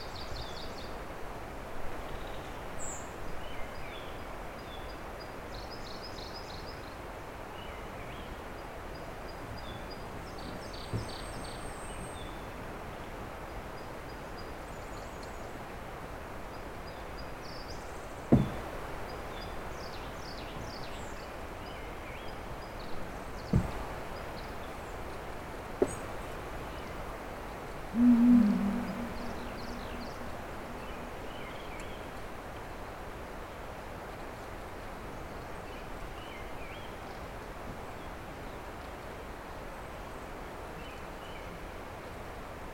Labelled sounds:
Blakiston's Fish Owl (Bubo blakistoni)
- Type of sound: call